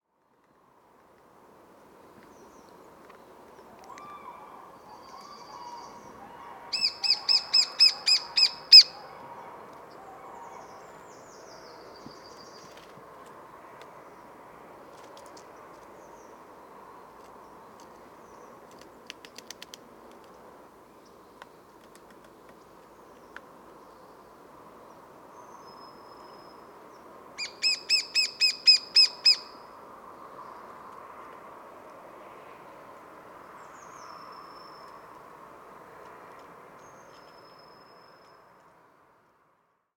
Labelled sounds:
Lesser Spotted Woodpecker (Dryobates minor)
- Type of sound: song
- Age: adult
- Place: Huddinge, Stockholm Municipality, Stockholms län, Sweden
- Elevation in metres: 20
- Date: 2022-03-19 08:00
- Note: Displaying on breeding territory